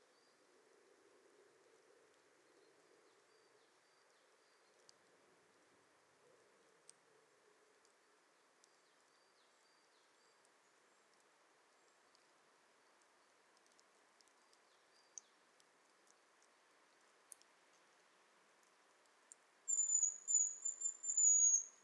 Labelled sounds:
Hazel Grouse (Tetrastes bonasia)
- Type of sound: song